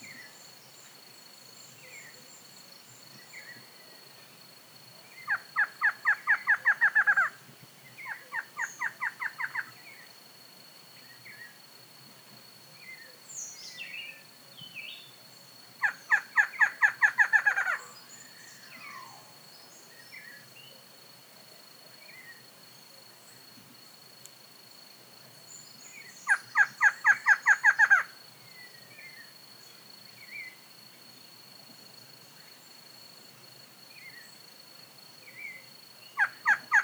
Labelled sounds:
Bar-crested Antshrike (Thamnophilus multistriatus)
- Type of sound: song